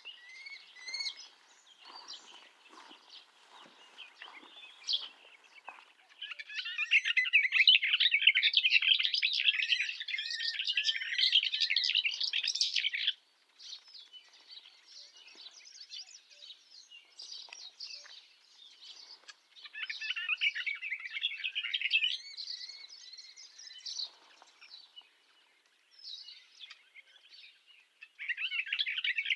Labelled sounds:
Booted Warbler (Iduna caligata)
- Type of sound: song